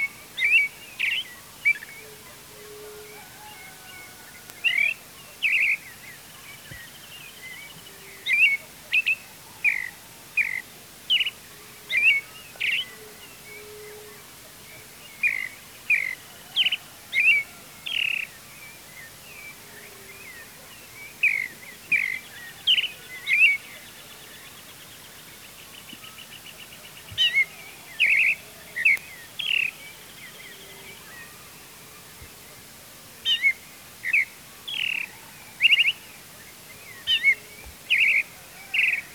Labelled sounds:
Creamy-bellied Thrush (Turdus amaurochalinus)
- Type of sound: song